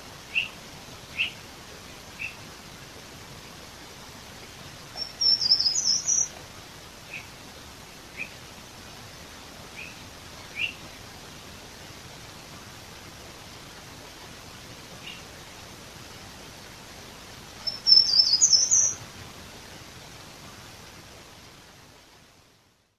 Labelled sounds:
Short-toed Treecreeper (Certhia brachydactyla)
- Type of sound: song